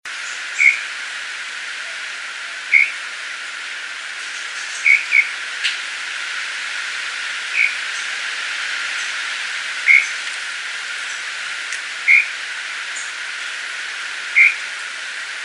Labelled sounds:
Cabanis's Seedeater (Amaurospiza concolor)
- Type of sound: call
- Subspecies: concolor
- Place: Cerro Gaital, Anton, Cocle, Panama
- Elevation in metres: 900
- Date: 2004-12-04 09:00